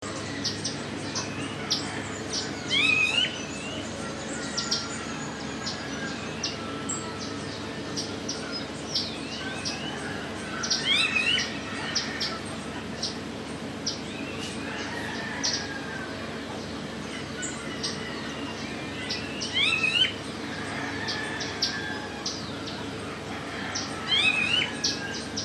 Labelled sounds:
Ecuadorian Thrush (Turdus maculirostris)
- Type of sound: song
- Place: Urcuqui, Provincia de Imbabura, Ecuador
- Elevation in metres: 2300
- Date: 2018-03-04 06:30